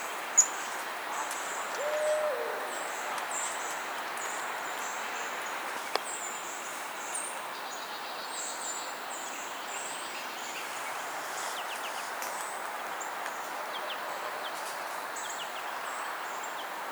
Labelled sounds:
Buff-bellied Hummingbird (Amazilia yucatanensis)